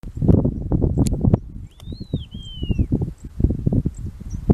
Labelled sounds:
Agulhas Long-billed Lark (Certhilauda brevirostris)
- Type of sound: song
- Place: DR 1262: Riviersonderend to Klipdale, South Africa
- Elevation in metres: 280
- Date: 2022-08-05 10:30